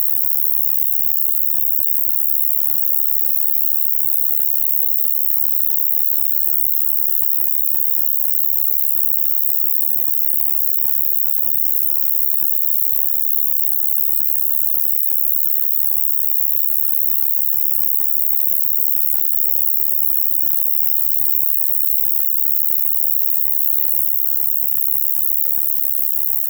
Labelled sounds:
Roesel’s Bush-cricket (Roeseliana roeselii)
- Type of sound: calling song